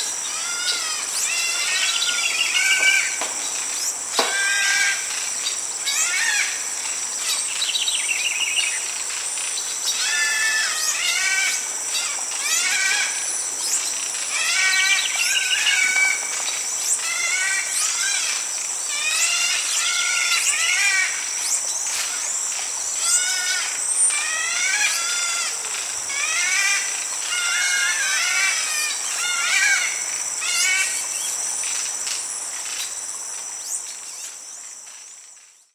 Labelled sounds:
Guianan Toucanet (Selenidera piperivora)
- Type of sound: song